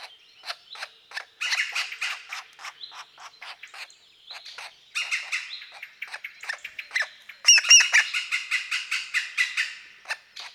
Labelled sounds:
European Green Woodpecker (Picus viridis)